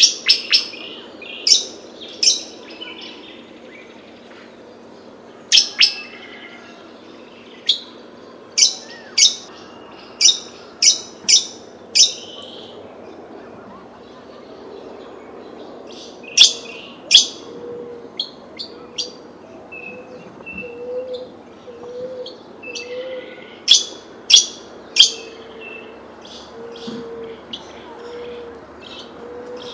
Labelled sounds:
Grey-eared Honeyeater (Lichmera incana)